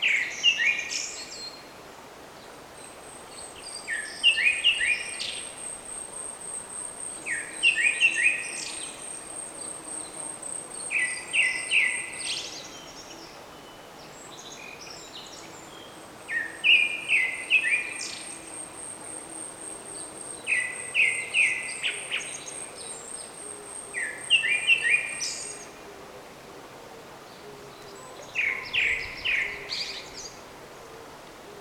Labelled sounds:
Grey-backed Thrush (Turdus hortulorum)
- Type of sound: song